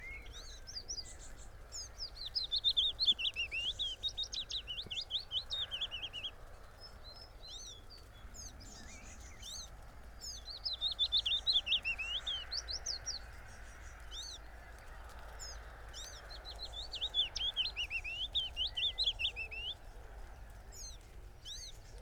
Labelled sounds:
Willow Warbler (Phylloscopus trochilus)
- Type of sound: call, song
- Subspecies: trochilus
- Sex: male
- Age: adult
- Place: Ryedale District, (near Helperthorpe), North Yorkshire, England, United Kingdom
- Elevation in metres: 80
- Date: 2019-06-13 07:43
- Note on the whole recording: Willow warbler song ... not filtered ... parabolic ... background ... rain on parabolic